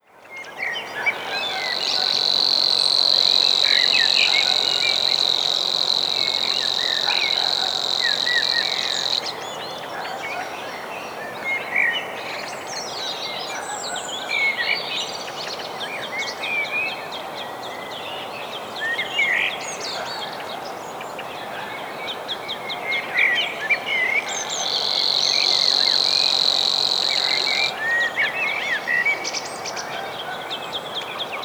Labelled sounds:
Savi's Warbler (Locustella luscinioides)
- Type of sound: song
- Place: Vartiokylänlahti, Helsinki, Uusimaa, Finland
- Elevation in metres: 0
- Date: 2023-04-25 21:33